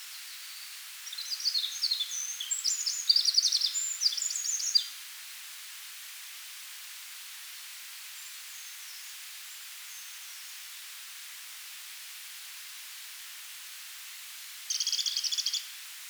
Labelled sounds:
Eurasian Wren (Troglodytes troglodytes)